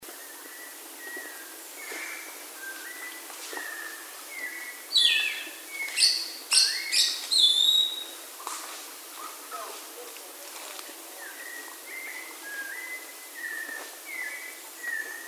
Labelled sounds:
Yellow-legged Thrush (Turdus flavipes)
- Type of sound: call, song
- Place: Parque Estatal Carlos Botelho, Sao Paulo state, Brazil
- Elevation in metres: 950
- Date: 2006-11-01 14:20
- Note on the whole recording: Natural song from a bird singing over a creek. Tall forest (30m), with bird singing from canopy. Humid upper-Tropical zone forest